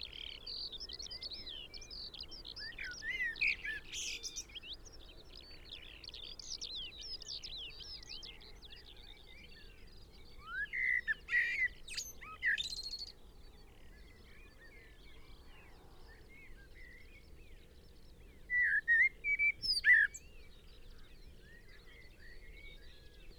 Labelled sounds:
Common Blackbird (Turdus merula)
- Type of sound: song